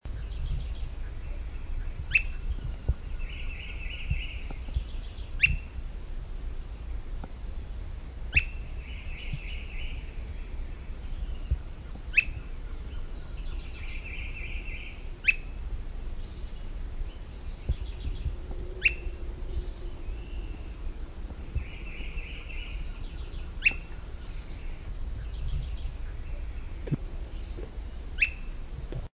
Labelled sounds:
Brown-crested Flycatcher (Myiarchus tyrannulus)
- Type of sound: call
- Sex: female, male
- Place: Tetãvore Misiones, Paraguay
- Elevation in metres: 70
- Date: 2001-08-25 08:00
- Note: Calls of a perched flycatcher of unknown sex